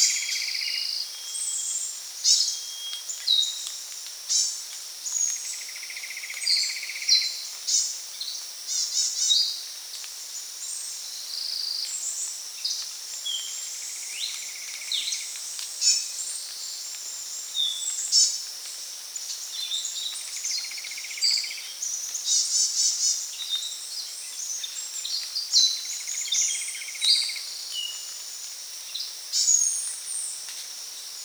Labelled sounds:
Visayan Blue Fantail (Rhipidura samarensis)
- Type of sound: call